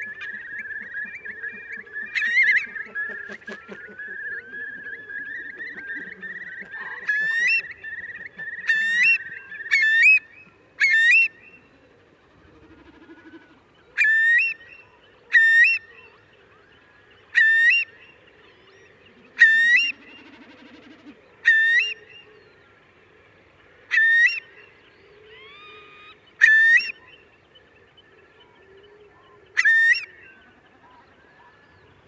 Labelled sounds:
Eurasian Curlew (Numenius arquata)